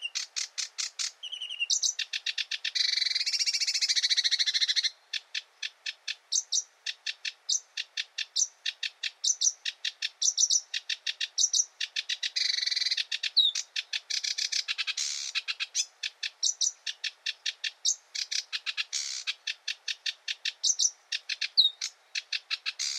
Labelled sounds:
Sedge Warbler (Acrocephalus schoenobaenus)
- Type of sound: song